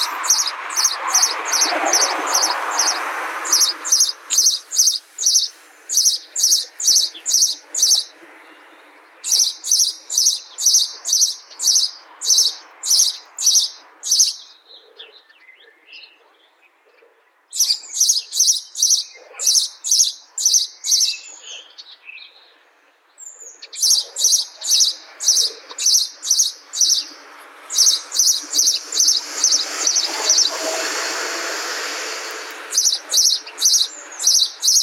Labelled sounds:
House Sparrow (Passer domesticus)
- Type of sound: call